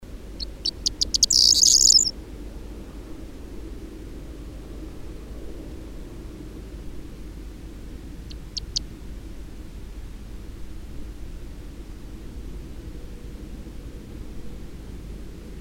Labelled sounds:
Corn Bunting (Emberiza calandra)
- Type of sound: alarm call, song
- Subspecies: calandra
- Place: Domaniewice (near Krępa), Łowicz County, Lodzkie, Poland
- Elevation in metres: 90
- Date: 2013-03-24 17:30
- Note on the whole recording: usual call - 0:59.500 allarm call 1:17.574 ... loudest 4:13.950 from the winter flock of 9 birds